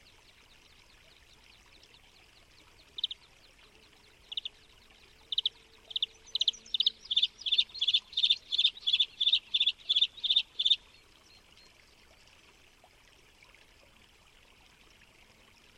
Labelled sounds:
Bluethroat (Luscinia svecica)
- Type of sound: song